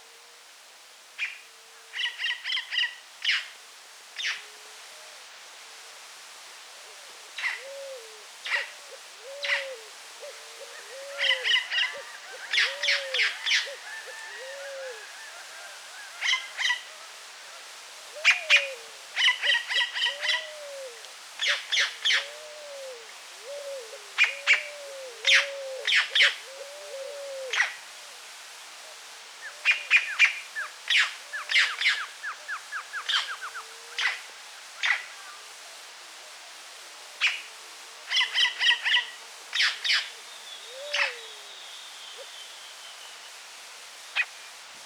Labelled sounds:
Scarlet-throated Tanager (Compsothraupis loricata)
- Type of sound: song
- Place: Rio Araguaia, Parque Estadual do Cantão, Pium, Tocantins, Brazil
- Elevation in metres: 160
- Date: 1999-09-20 9:05
- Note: DCB 278-14